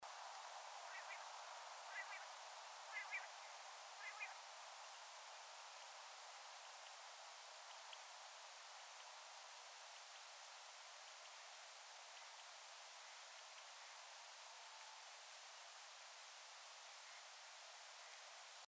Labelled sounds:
Common Quail (Coturnix coturnix)
- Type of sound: call, flight call
- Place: Mulderskop-Zuid - Molenhoek, Netherlands
- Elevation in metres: 40
- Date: 2018-05-25 23:26